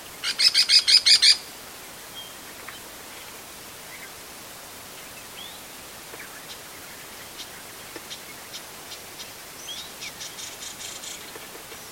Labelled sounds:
Cardinal Woodpecker (Dendropicos fuscescens)
- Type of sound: call